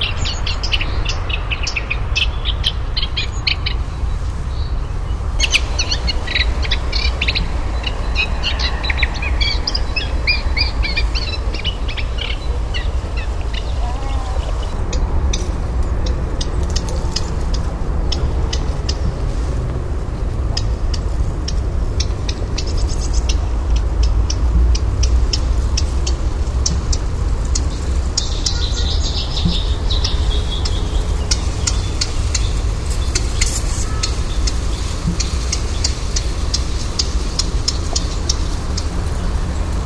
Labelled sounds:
Moustached Warbler (Acrocephalus melanopogon)